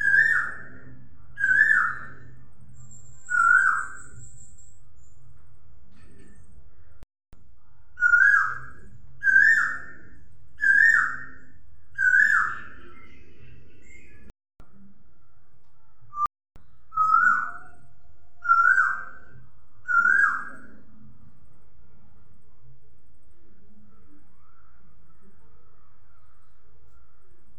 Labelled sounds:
Asian Koel (Eudynamys scolopaceus)
- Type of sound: song